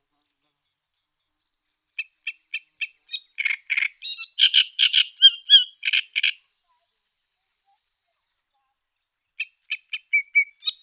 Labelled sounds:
Great Reed Warbler (Acrocephalus arundinaceus)
- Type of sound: song